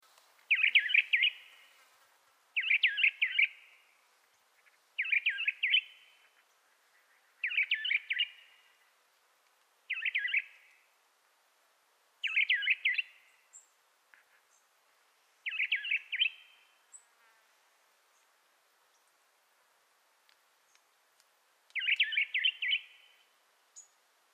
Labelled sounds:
Crissal Thrasher (Toxostoma crissale)
- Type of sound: call
- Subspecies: crissale
- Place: Fort Bowie N.H.S, Cochise County, Arizona, United States
- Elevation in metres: 1400
- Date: 2008-08-18